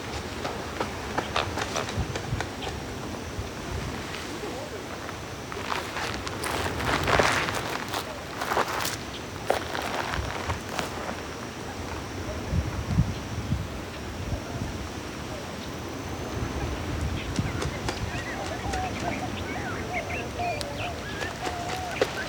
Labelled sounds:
Grey Thrasher (Toxostoma cinereum)
- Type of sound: song